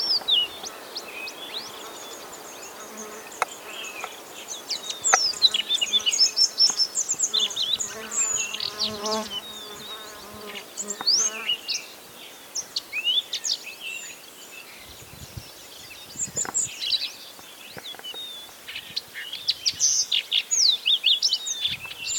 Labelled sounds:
Sabota Lark (Calendulauda sabota)
- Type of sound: song
- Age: adult
- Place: City of Matlosana (near Hartbeesfontein), Southern DC, North West, South Africa
- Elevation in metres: 1500
- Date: 2021-01-08 09:00
- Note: Singing from top of shrub in open area